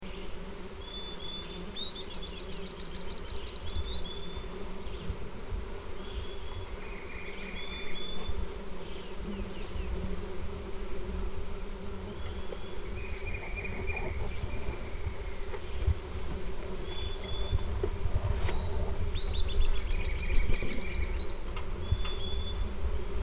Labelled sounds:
Southern Beardless Tyrannulet (Camptostoma obsoletum)
- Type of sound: song
- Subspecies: obsoletum
- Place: Forestal Belga (Cruce Caballero), San Pedro, Misiones, Argentina
- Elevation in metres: 420
- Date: 2019-10-17 10:00
- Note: BLL531-07 "AVES ARGENTINAS/AOP Inventario Fauna"